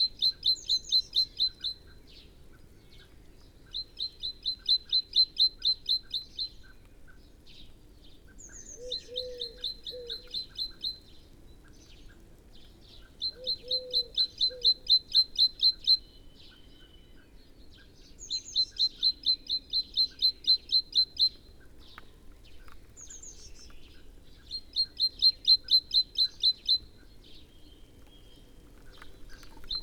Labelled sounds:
Great Tit (Parus major)
- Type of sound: song